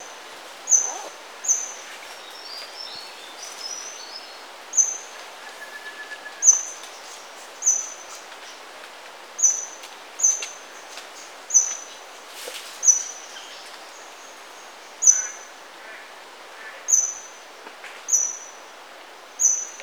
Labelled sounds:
Arafura Fantail (Rhipidura dryas)
- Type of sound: call
- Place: Merpati Island, Indonesia
- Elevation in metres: 1
- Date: 2019-08-06 11:00
- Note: HABITAT: small island habitat, with coconut palms, etc